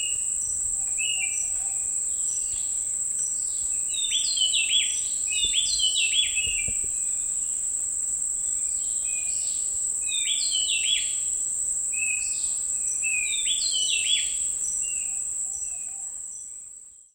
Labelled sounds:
Rufous-breasted Wren (Pheugopedius rutilus)
- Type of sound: song